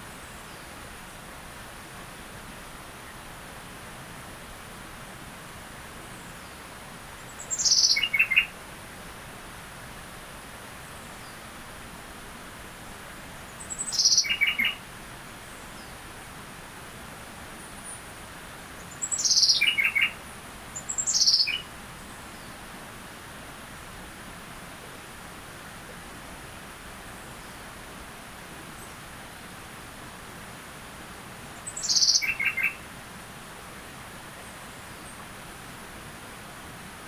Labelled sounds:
Bay Wren (Cantorchilus nigricapillus)